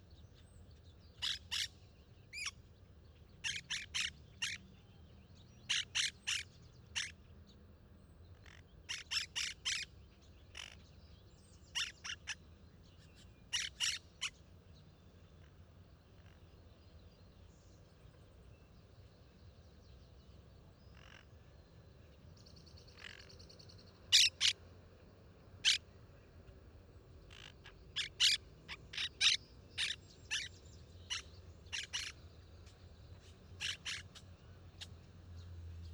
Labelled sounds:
Monk Parakeet (Myiopsitta monachus)
- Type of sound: call